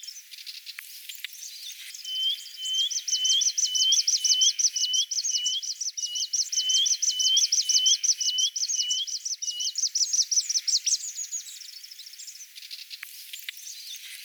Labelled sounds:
Shining Bronze Cuckoo (Chrysococcyx lucidus)
- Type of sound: call
- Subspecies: lucidus
- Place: Waychinicup National Park, near Cheynes Beach, Western Australia, Australia
- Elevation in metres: 30
- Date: 2018-12-05 07:00
- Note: Single individual about 10 meters away calling before flying off. Unidentified call in background from unseen bird